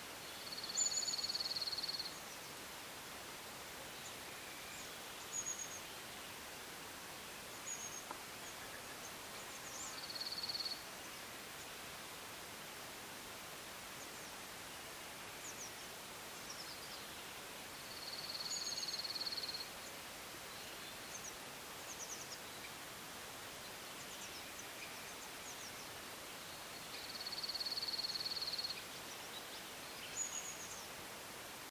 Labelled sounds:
Long-tailed Tit (Aegithalos caudatus)
- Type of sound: call